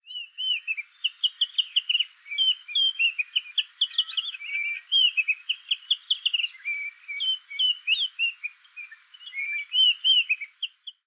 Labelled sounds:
Chestnut-vented Warbler (Curruca subcoerulea)
- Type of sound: song
- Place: Klerksdorp, Southern DC, North West, South Africa
- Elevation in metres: 1400
- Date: 2019-08-01 07:00
- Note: Chestnut-vented Tit-babble mimicking Diderick Cuckoo